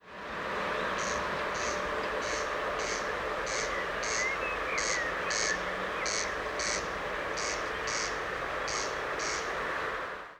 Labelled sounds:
Corn Crake (Crex crex)
- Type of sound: song
- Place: Norwich, Norfolk, England, United Kingdom
- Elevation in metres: 10
- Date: 2021-06-15 21:30